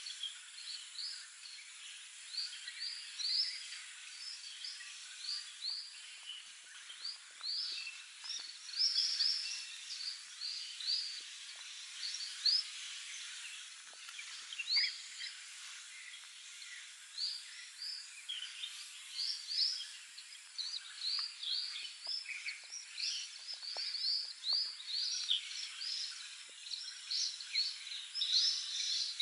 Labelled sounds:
Scarlet Minivet (Pericrocotus speciosus)
- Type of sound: song